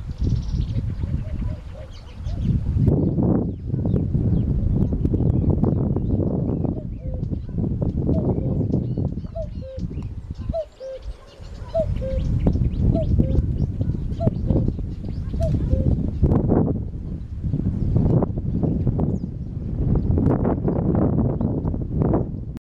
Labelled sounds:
Common Cuckoo (Cuculus canorus)
- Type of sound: song